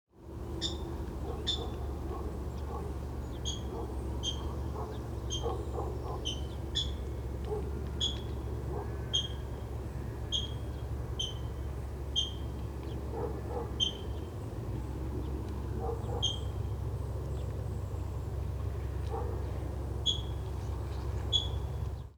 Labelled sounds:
Water Rail (Rallus aquaticus)
- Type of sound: call
- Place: Knockabbey, Louth, County Louth, Ireland
- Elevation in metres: 30
- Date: 2022-06-30 21:00